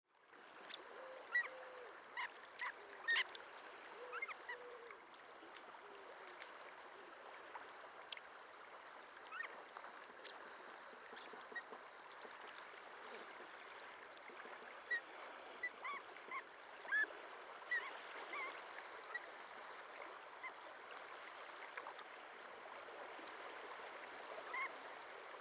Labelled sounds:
Bar-tailed Godwit (Limosa lapponica)
- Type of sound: call
- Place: Nordviken Brevik, Västra Götalands län, Sweden
- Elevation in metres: 90
- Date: 2017-08-03 07:50
- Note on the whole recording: Call of feeding birds